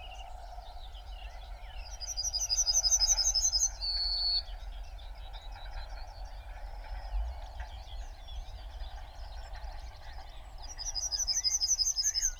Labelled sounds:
Yellowhammer (Emberiza citrinella)
- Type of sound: song